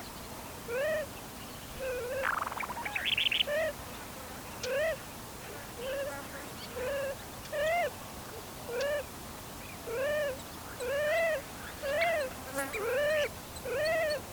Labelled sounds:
Black-bellied Sandgrouse (Pterocles orientalis)